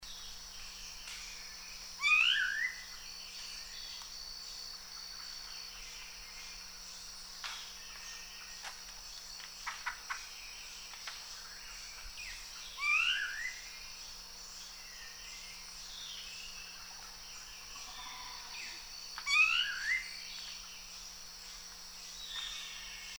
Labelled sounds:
Clay-colored Thrush (Turdus grayi)
- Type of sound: call
- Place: Chan Chich lodge, Belize
- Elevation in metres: 140
- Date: 2019-03-05 06:08